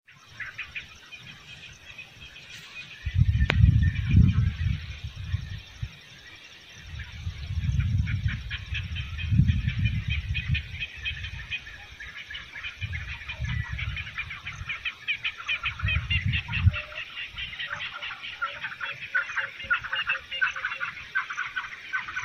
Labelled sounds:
Hildebrandt's Spurfowl (Pternistis hildebrandti)
- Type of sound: call, song
- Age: adult
- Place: Mandegee farm, oloitoktok, Kenya
- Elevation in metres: 1500
- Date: 2022-04-11 18:37
- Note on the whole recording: different call types from different groups heard in scattered localities on bases of hills